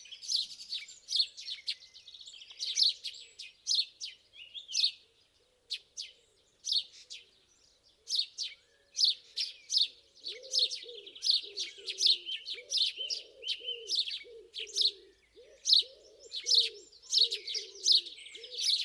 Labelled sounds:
House Sparrow (Passer domesticus)
- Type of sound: call